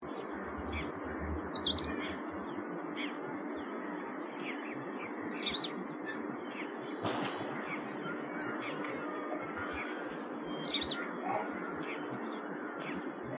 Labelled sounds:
Indian Robin (Copsychus fulicatus)
- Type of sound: call
- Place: Metro Eco Park, Ravet, Pimpri-Chinchwad, Pune District, Maharashtra, India
- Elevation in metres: 600
- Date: 2023-03-11 07:50